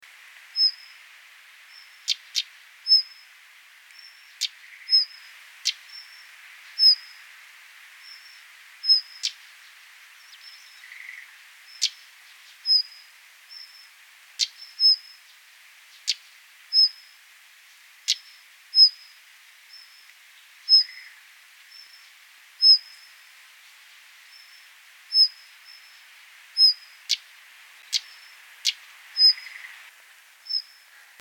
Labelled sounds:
African Stonechat (Saxicola torquatus)
- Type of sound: call
- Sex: male
- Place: Sani Pass road mid section, Maloti-Drakensberg Park (near Mkhomazi Wilderness area), East Griqualand, KwaZulu-Natal, South Africa
- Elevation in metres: 2200
- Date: 2019-11-11 08:21